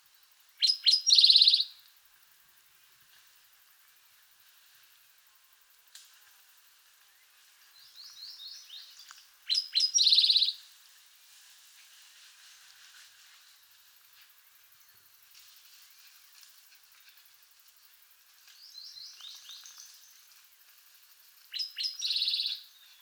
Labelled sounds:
Spotted Towhee (Pipilo maculatus)
- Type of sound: song
- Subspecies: oaxacae
- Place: Santo Tomás Mazaltepec, San Andrés Zautla, Oaxaca, Mexico
- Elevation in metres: 1800
- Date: 2022-07-09 10:32